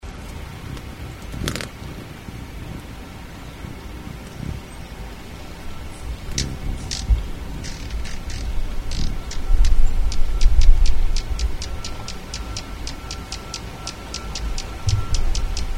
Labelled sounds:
Steely-vented Hummingbird (Saucerottia saucerottei)
- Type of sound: song
- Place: San Bernardo (Cundinamarca), Colombia
- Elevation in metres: 2500
- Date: 2008-08-03